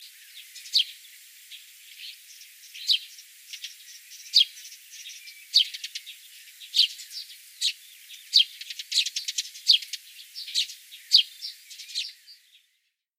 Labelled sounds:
Eurasian Tree Sparrow (Passer montanus)
- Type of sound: call
- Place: Kerzers FR, Switzerland
- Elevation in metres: 440
- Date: 2014-06-28 19:30